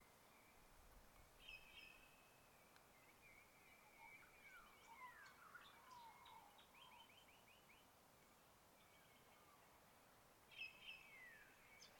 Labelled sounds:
Grey Currawong (Strepera versicolor)
- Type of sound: call
- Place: Lions Dryandra Woodland Village, Shire of Cuballing, Western Australia, Australia
- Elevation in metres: 320
- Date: 2021-07-15 08:00
- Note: Recording not modified significantly. High-pass filter run in Audacity to remove background noise. One individual calling from the paddock adjacent to the village, somewhat distant from the recordist. A bit windy, weather mostly clear